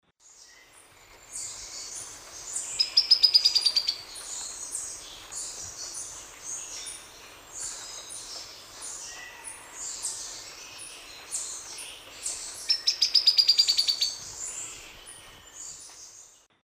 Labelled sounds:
Buff-fronted Foliage-gleaner (Dendroma rufa)
- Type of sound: song
- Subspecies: riveti
- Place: Pichincha: 1-4 km SSW of Tandayapa, Ecuador
- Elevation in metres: 1600